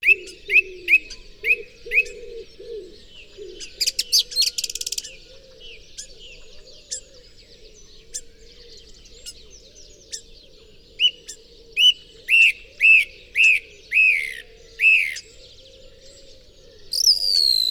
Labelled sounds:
Song Thrush (Turdus philomelos)
- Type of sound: song
- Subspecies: clarkei
- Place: Ryedale District (near Helperthorpe), North Yorkshire, England, United Kingdom
- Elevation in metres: 80
- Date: 2018-04-25 04:10